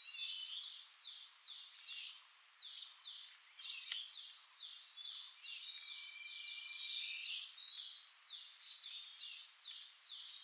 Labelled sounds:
Black-naped Monarch (Hypothymis azurea)
- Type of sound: call